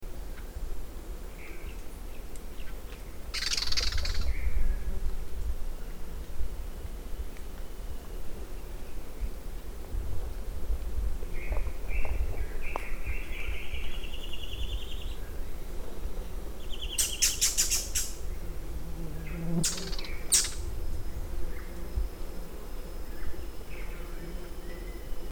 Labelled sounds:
Rufous Gnateater (Conopophaga lineata)
- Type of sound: song
- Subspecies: vulgaris
- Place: Forestal Belga (Cruce Caballero), San Pedro, Misiones, Argentina
- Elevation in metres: 420
- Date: 2019-10-19 10:00
- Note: BLL534-37 "AVES ARGENTINAS/AOP Inventario Fauna"